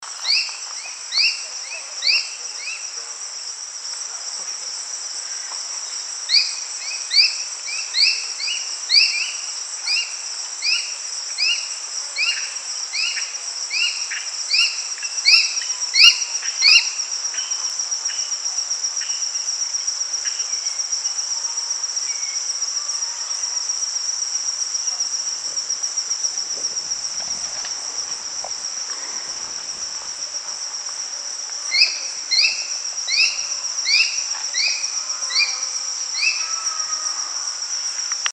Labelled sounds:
Shikra (Accipiter badius)
- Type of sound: flight call
- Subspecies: polyzonoides
- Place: Dzalamyama - s of lodge nr dambo, Central Region, Malawi
- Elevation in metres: 1200
- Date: 2015-12-12 14:06